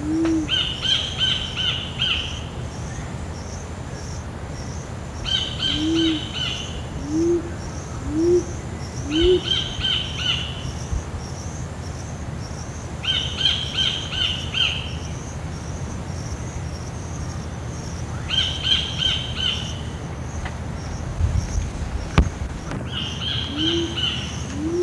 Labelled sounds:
Melanesian Kingfisher (Todiramphus tristrami)
- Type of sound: song